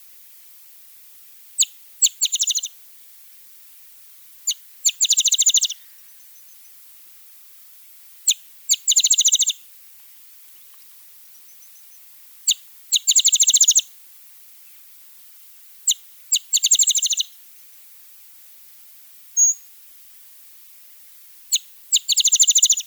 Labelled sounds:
Rufous-winged Sparrow (Peucaea carpalis)